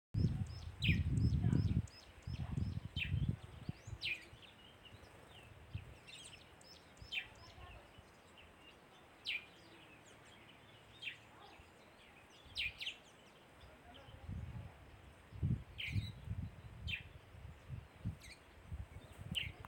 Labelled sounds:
Northern Grey-headed Sparrow (Passer griseus)
- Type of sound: call
- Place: Osoit, oloitoktok, Kenya
- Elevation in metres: 1400
- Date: 2020-02-03 08:35
- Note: bird on top of an electric wire